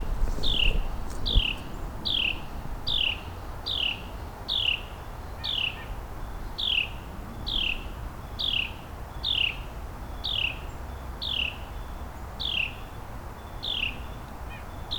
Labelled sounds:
Carolina Wren (Thryothorus ludovicianus)
- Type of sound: call
- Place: Valley Forge National Historical Park, Montgomery County, Pennsylvania, United States
- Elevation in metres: 60
- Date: 2017-01-14 15:33